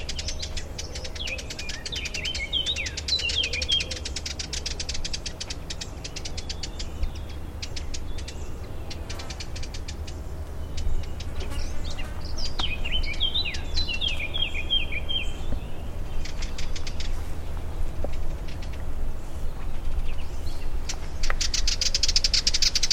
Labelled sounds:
Sardinian Warbler (Curruca melanocephala)
- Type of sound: alarm call